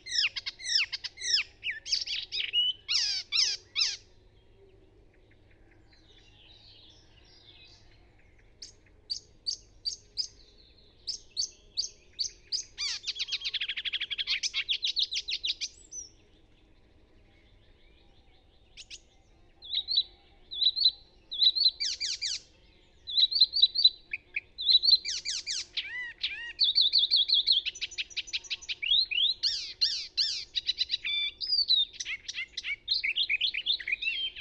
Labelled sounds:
Icterine Warbler (Hippolais icterina)